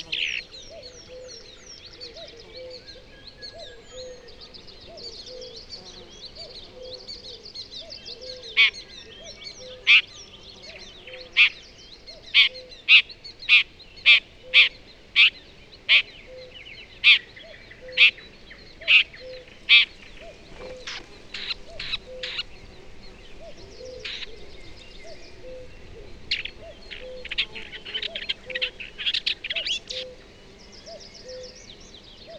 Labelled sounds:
Red-backed Shrike (Lanius collurio)
- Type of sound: song